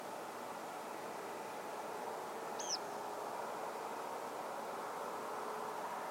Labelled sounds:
Tree Pipit (Anthus trivialis)
- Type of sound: flight call, nocturnal flight call
- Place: Groningen, Groningen, Groningen, Netherlands
- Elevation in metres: 0
- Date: 2020-04-23 04:00